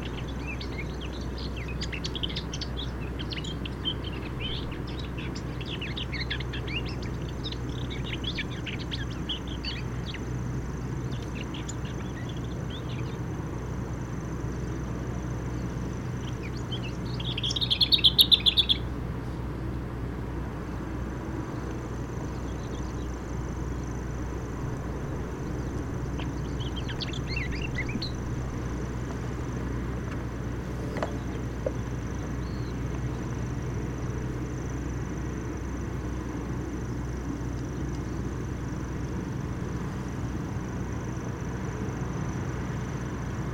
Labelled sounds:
Lesser Whitethroat (Curruca curruca)